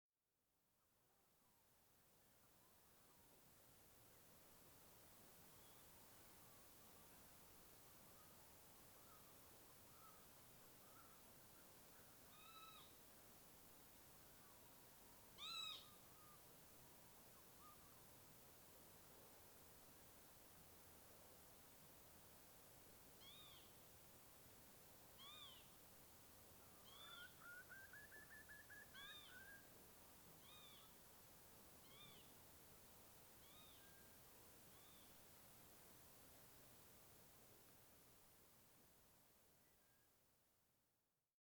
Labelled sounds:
Northern Lapwing (Vanellus vanellus)
- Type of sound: nocturnal flight call
- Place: Rùm, Highland Council, Scotland, United Kingdom
- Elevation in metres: 10
- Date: 2021-07-23 00:48